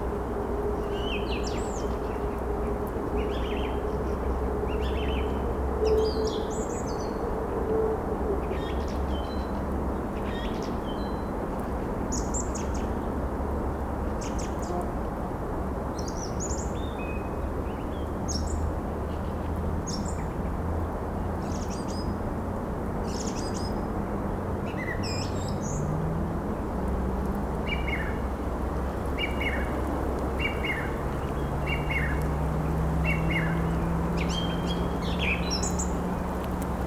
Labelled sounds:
Song Thrush (Turdus philomelos)